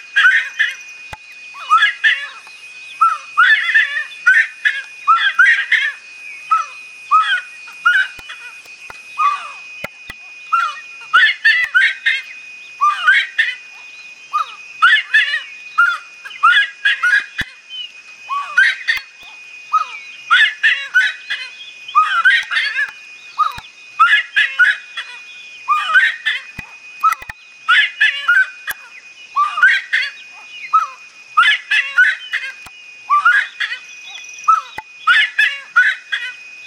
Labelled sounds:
Giant Wood Rail (Aramides ypecaha)
- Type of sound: song